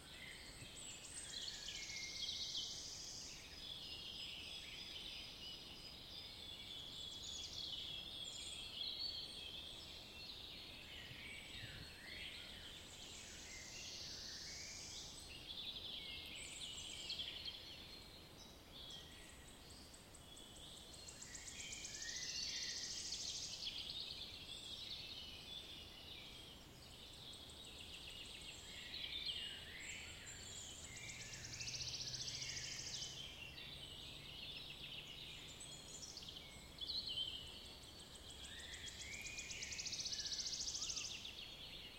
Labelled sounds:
Wood Warbler (Phylloscopus sibilatrix)
- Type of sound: song
- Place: Montviette, Calvados, Normandie, France
- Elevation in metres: 190
- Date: 2019-05-26 12:00